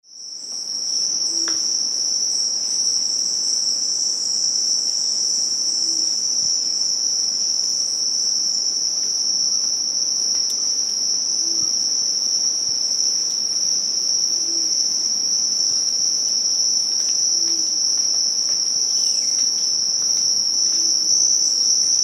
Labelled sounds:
White-throated Quail-Dove (Zentrygon frenata)
- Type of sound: song
- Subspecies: bourcieri
- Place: Gualaquiza, Morona Santiago, Ecuador
- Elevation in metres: 1600
- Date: 2014-04-15 17:00